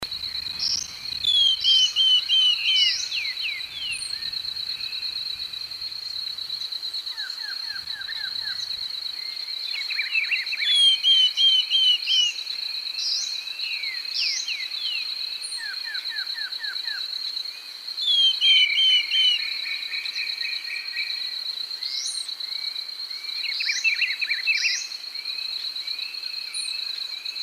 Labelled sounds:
Chestnut-crowned Becard (Pachyramphus castaneus)
- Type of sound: song
- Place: Reserva Biológica A. Ruschi, ES, Brazil
- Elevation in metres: 850
- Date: 1998-10-27 06:30